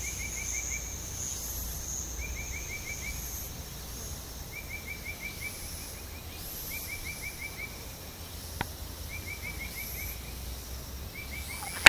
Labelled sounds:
Yellow-browed Shrike-Vireo (Vireolanius eximius)
- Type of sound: song